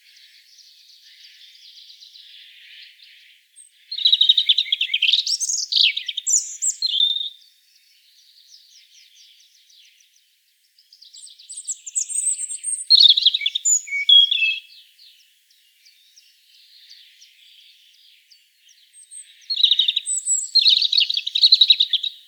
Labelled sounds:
European Robin (Erithacus rubecula)
- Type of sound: song